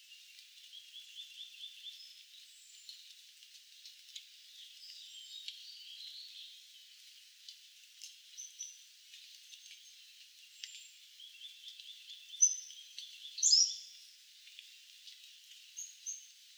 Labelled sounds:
Pacific-slope Flycatcher (Empidonax difficilis)